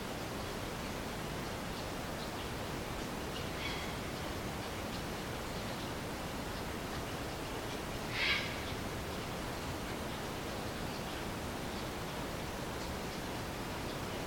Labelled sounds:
Grey Heron (Ardea cinerea)
- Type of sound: nocturnal flight call
- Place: Great Britain (near Wimborne Minster), Dorset, England, United Kingdom
- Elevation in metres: 20
- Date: 2020-09-10 03:00
- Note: Nocturnal recording in urban area